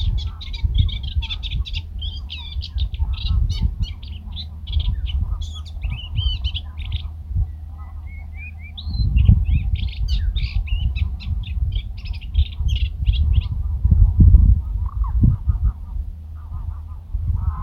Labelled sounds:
Moustached Warbler (Acrocephalus melanopogon)
- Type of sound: song